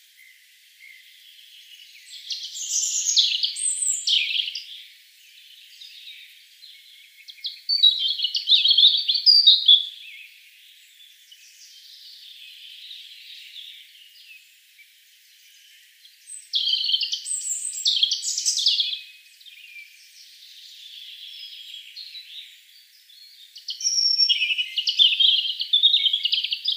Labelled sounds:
European Robin (Erithacus rubecula)
- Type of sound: song